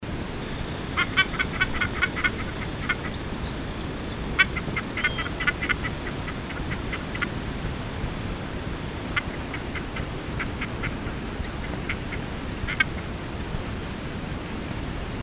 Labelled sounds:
Carunculated Caracara (Phalcoboenus carunculatus)
- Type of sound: flight call
- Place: Tungurahua: 1 km SE Lag. del Tambo, Cordillera de los Llanganates, Ecuador
- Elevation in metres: 3700
- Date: 1992-05-03 6:20